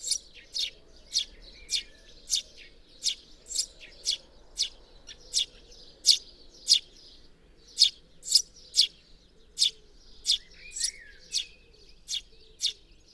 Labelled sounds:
Eurasian Tree Sparrow (Passer montanus)
- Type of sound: call
- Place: Ryedale District (near Helperthorpe), North Yorkshire, England, United Kingdom
- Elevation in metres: 80
- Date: 2015-06-06 05:21